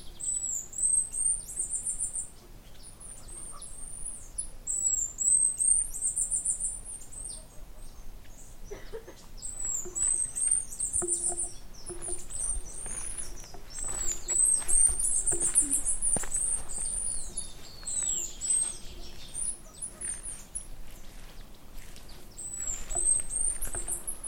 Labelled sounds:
Chestnut-capped Brushfinch (Arremon brunneinucha)
- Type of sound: song